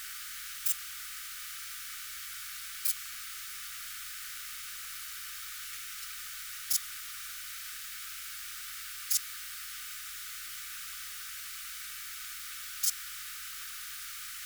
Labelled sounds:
Maquis Bush-cricket (Rhacocleis silvestrii)
- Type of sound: calling song